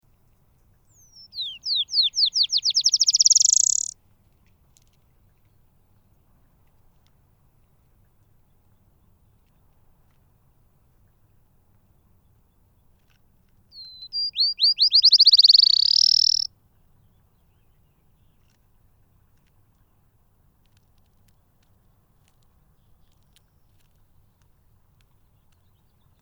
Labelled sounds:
Black-chinned Sparrow (Spizella atrogularis)
- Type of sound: song
- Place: Devil's Kitchen Trail, Colorado National Monument, Mesa County, Colorado, United States
- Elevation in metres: 1300
- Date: 2011-04-27 07:00
- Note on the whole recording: natural vocalization; out of range bird